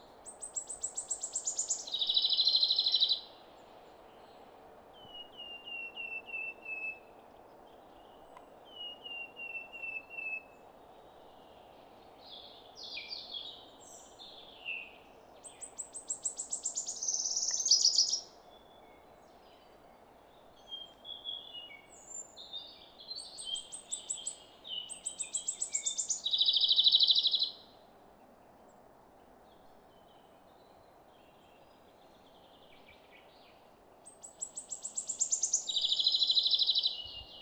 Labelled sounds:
Wood Warbler (Phylloscopus sibilatrix)
- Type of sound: song